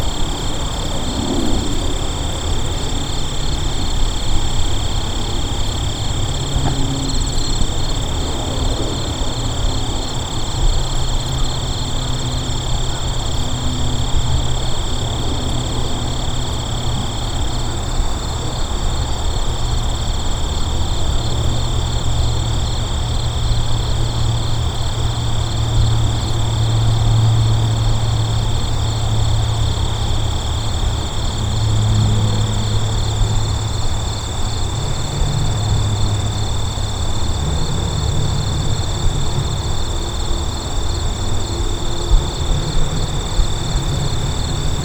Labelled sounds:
Four-spotted tree cricket (Oecanthus quadripunctatus)
- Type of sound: calling song
- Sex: male
- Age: adult
- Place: Croton Point Park, Croton-on-Hudson, Westchester County, New York, United States
- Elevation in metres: 30
- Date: 2023-09-22 14:09
- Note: Windy and partly cloudy. Ambient temperature may not reflect cricket's temperature.Two males here with strikingly different frequency / pulse rate combinations